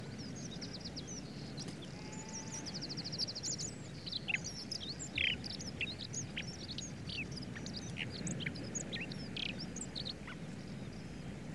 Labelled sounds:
Dunnock (Prunella modularis)
- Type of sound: subsong
- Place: Ballyvoge, Cork, County Cork, Ireland
- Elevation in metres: 50
- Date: 2022-05-03 08:00